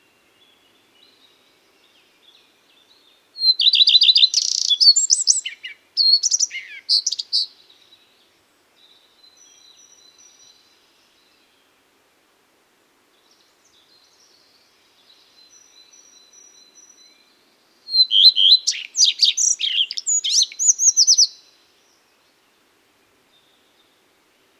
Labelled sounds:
Common Redstart (Phoenicurus phoenicurus)
- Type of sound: song